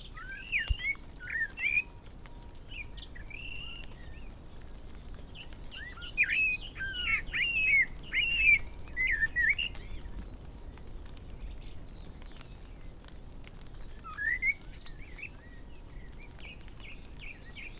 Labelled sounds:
Common Blackbird (Turdus merula)
- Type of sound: song